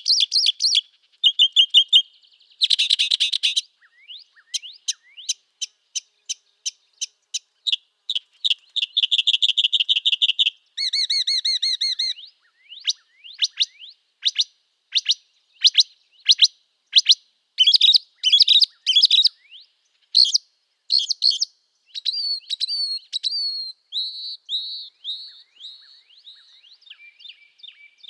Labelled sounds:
Northern Mockingbird (Mimus polyglottos)